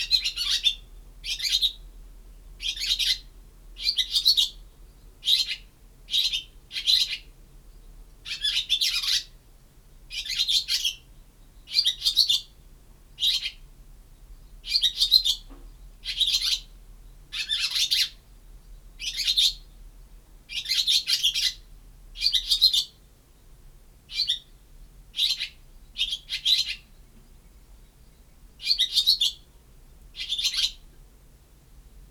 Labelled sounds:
Barn Swallow (Hirundo rustica)
- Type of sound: call